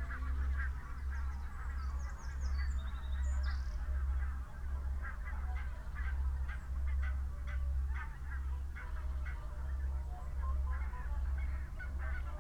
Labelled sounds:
Barnacle Goose (Branta leucopsis)